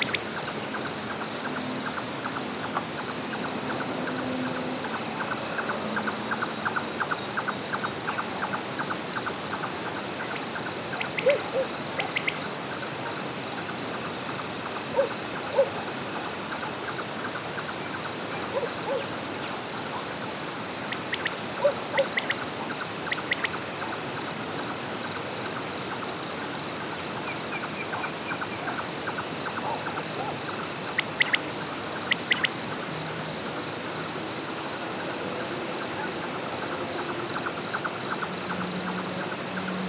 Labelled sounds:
Common Quail (Coturnix coturnix)
- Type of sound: song
- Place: Santiago (near Tavira), Tavira, Faro, Portugal
- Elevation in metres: 10
- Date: 2019-05-09 04:06